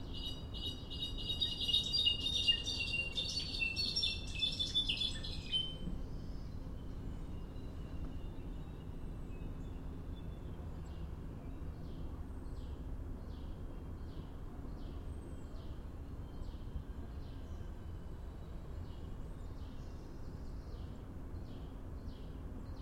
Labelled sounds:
Brown-backed Solitaire (Myadestes occidentalis)
- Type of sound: song